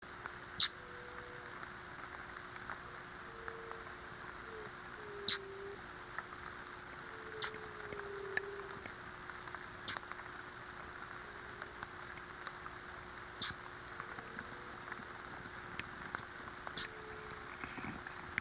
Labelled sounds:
Rufous Gnateater (Conopophaga lineata)
- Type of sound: call
- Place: Colônia Osório - Pelotas, Rio Grande do Sul, Brazil
- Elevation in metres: 100
- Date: 2008-07-27 12:22
- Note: raining